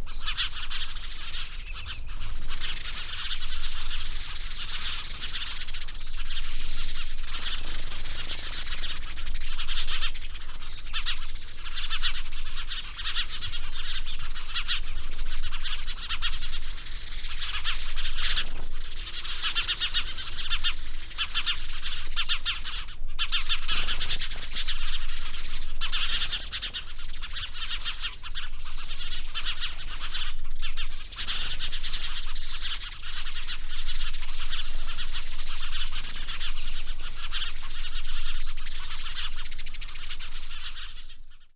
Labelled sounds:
Spanish Sparrow (Passer hispaniolensis)